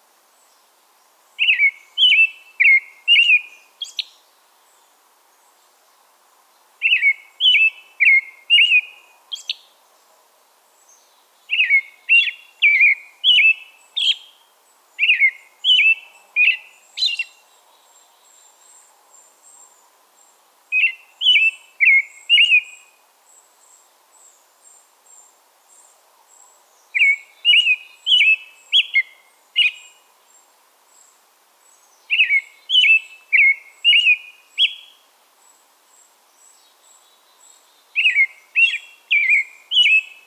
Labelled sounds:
American Robin (Turdus migratorius)